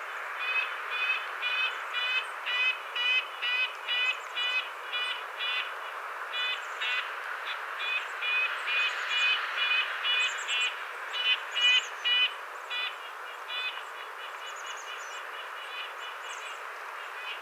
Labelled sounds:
Red-breasted Nuthatch (Sitta canadensis)
- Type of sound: song